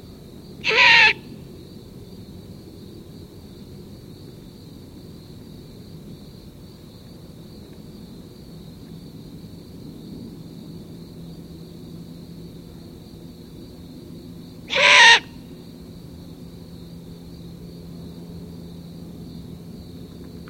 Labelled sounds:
Great Horned Owl (Bubo virginianus)
- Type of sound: begging call